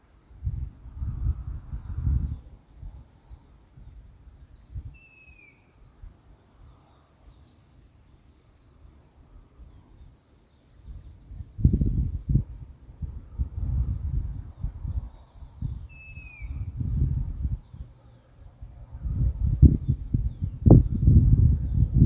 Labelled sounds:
Striped Owl (Asio clamator)
- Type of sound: call